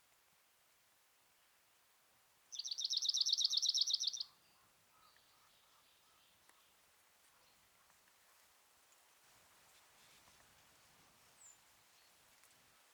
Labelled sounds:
Cirl Bunting (Emberiza cirlus)
- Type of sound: song
- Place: Liausson, Hérault, Occitanie, France
- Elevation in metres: 140
- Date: 2016-02-26 09:00